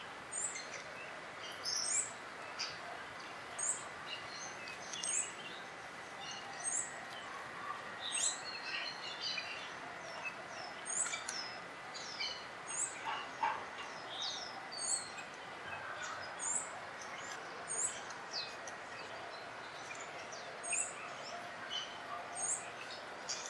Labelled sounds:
Palm Tanager (Thraupis palmarum)
- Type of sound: call, song
- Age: nestling
- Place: Caldas Novas-Goiás: Pousada Jardim das Primaveras, Brazil
- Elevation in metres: 700
- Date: 2022-08-26 11:11